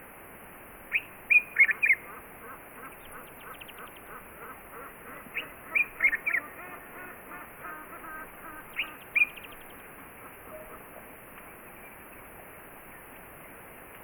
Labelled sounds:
Dark-capped Bulbul (Pycnonotus tricolor)